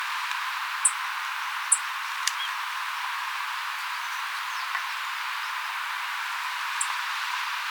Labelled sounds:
Little Ringed Plover (Charadrius dubius)
- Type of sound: call
- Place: Baikal Ringing Station, Tankhoy, Irkutsk, Russian Federation
- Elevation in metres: 440
- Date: 2018-05-18 08:21